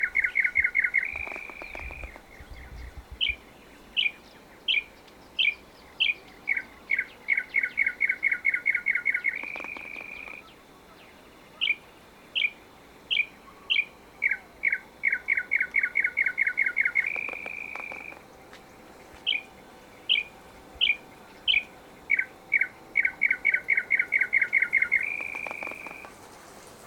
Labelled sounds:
White-winged Swamp Warbler (Bradypterus carpalis)
- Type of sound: song
- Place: Busongora, Kasese, Western Region, Uganda
- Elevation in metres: 1100
- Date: 2014-09-03 08:40
- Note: Burring of wings can be heard